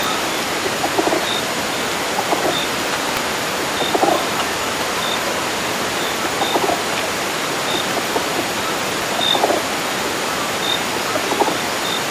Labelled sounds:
Nacunda Nighthawk (Chordeiles nacunda)
- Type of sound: song
- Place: Santa Rita do Novo Destino, Goiás, Chácara Jayrson, Brazil
- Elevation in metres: 500
- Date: 2020-07-15 5:52